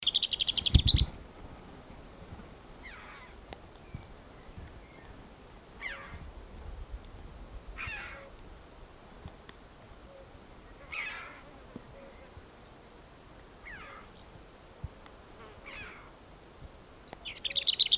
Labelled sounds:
Lesser Whitethroat (Curruca curruca)
- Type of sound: song
- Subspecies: caucasica
- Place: Near Areni, Armenia
- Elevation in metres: 1600
- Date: 2019-05-06 11:00